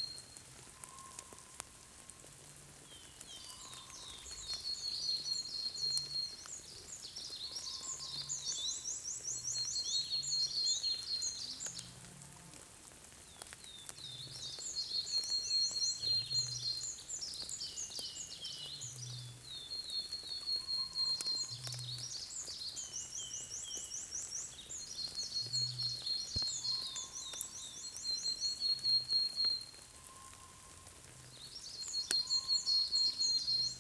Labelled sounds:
Willow Tit (Poecile montanus)